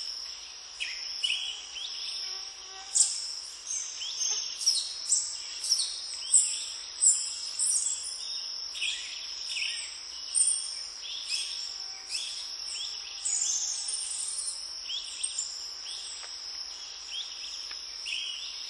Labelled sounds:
Yellow-legged Thrush (Turdus flavipes)
- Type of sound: song